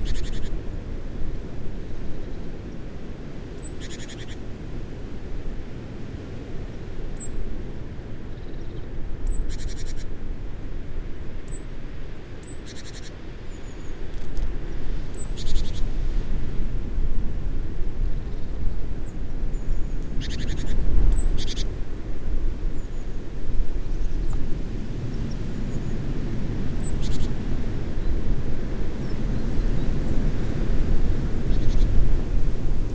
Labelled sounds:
Great Tit (Parus major)
- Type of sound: call